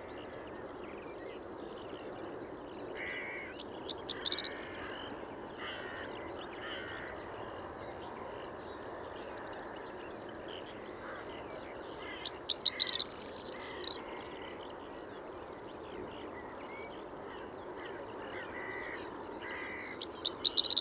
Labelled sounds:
Corn Bunting (Emberiza calandra)
- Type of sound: song